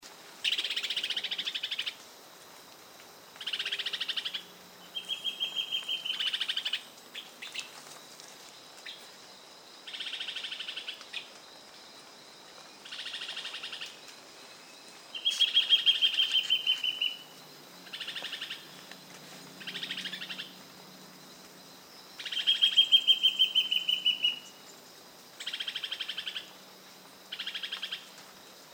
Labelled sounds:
Western Fire-eye (Pyriglena maura)
- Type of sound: call, song
- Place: Pava Negra Nature Reserve - Florencia, Caquetá., Colombia
- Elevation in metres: 1400
- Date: 2021-10-24 16:30